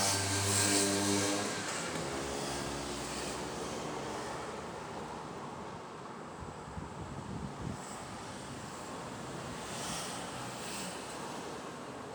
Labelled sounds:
Common Myna (Acridotheres tristis)
- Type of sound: song